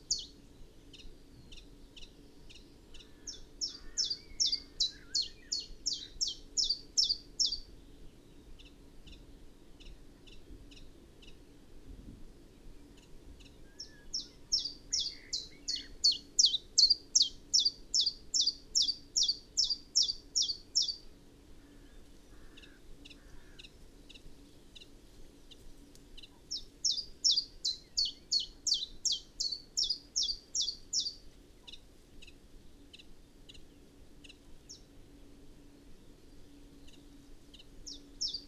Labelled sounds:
Common Chiffchaff (Phylloscopus collybita)
- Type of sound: song